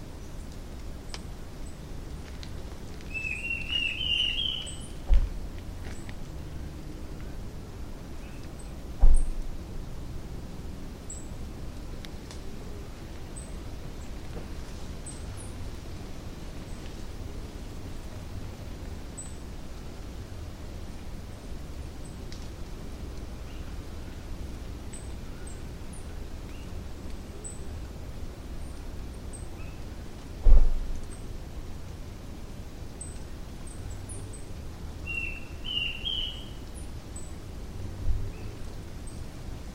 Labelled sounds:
Cundinamarca Antpitta (Grallaria kaestneri)
- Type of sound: song